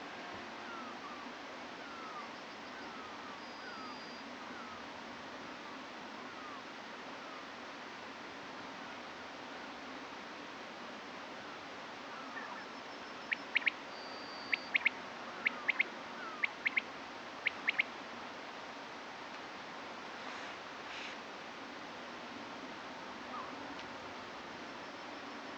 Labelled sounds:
Common Quail (Coturnix coturnix)
- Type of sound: song